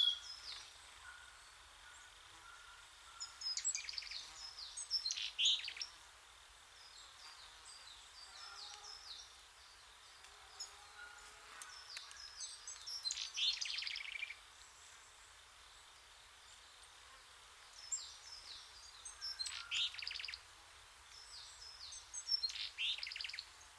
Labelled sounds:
Willow Tit (Poecile montanus)
- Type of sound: song